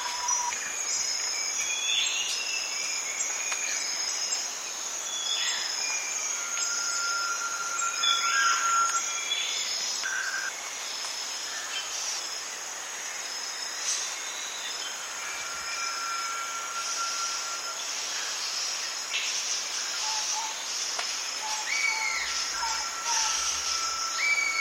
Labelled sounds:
Blue-banded Pitta (Erythropitta arquata)
- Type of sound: song